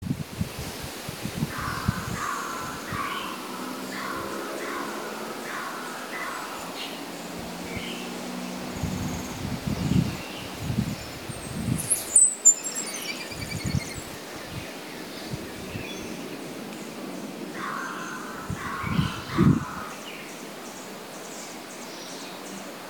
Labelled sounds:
House Crow (Corvus splendens)
- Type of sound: call
- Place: Port Louis, Port Louis, Port Louis, Mauritius
- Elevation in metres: 280
- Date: 2014-10-23 10:00